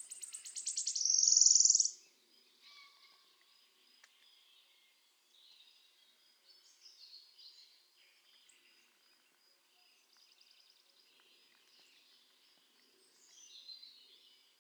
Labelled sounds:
Wood Warbler (Phylloscopus sibilatrix)
- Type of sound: song